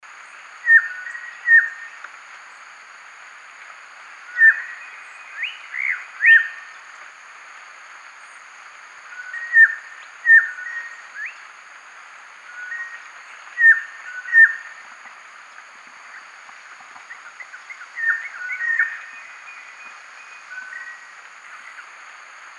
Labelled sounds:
Greater Racket-tailed Drongo (Dicrurus paradiseus)
- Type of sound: song
- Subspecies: platurus
- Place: Teupah Selatan, Kabupaten Simeulue, Aceh, Indonesia
- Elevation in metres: 60
- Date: 2019-08-31 07:50